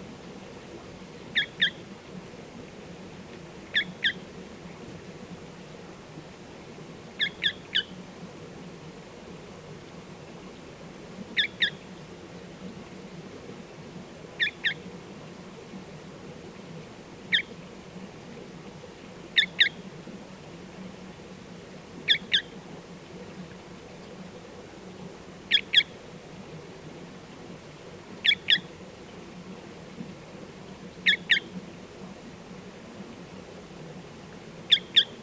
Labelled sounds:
Zimmer's Tapaculo (Scytalopus zimmeri)
- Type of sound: call